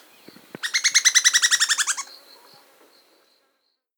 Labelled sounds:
Sepia-capped Flycatcher (Leptopogon amaurocephalus)
- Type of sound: call, song
- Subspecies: diversus
- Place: Mana Dulce, Cundinamarca, Colombia
- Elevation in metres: 380
- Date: 2020-04-02 17:00